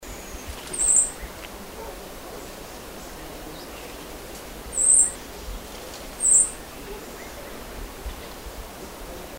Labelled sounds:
Grey-winged Blackbird (Turdus boulboul)
- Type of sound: call
- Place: Jungle Lore Birding Lodge, Pangot, Uttarakhand, India
- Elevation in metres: 2200
- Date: 2011-03-03
- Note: Soft, high pitched contact call made by both sexes